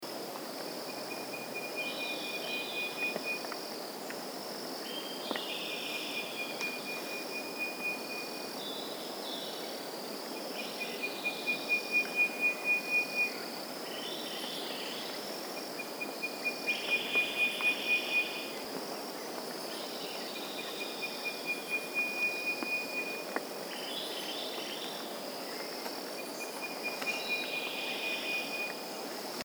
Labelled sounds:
Papuan Treecreeper (Cormobates placens)
- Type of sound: song
- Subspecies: inexpectata
- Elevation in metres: 2700
- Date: 2013-07-23 15:00